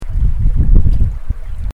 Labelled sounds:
Myrtle Warbler (Setophaga coronata)
- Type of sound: flight call
- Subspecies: coronata
- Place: Ireland, Shetland Islands, Scotland, United Kingdom
- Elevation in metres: 20
- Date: 2022-10-08 11:00
- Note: Flight call from vagrant along pine belt by burn